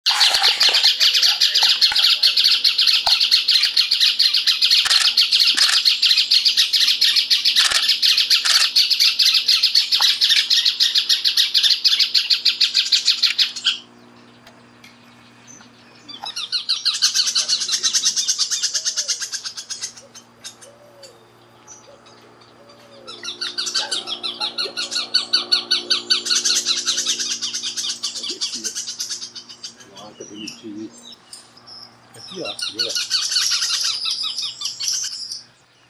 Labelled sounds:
Rufous-fronted Thornbird (Phacellodomus rufifrons)
- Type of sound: song
- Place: Cristalina, Goiás, Brazil
- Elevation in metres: 1200
- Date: 2018-10-17 7:03